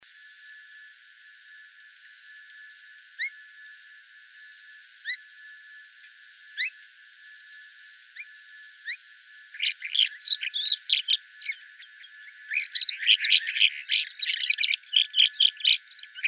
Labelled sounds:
Lark Bunting (Calamospiza melanocorys)
- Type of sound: call, song, song phrases of migrant flock
- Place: San Simon Cienega, Cochise County, Arizona, United States
- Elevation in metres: 1200
- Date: 2012-03-30 09:12